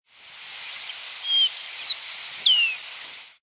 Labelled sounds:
Rufous-rumped Seedeater (Sporophila hypochroma)
- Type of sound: song
- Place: San Javier, Santa Fe, Argentina
- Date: 2004-11-24